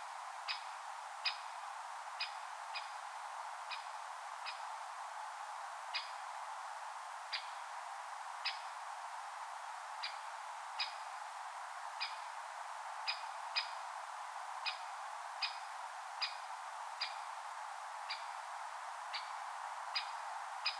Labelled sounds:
Great Spotted Woodpecker (Dendrocopos major)
- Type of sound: call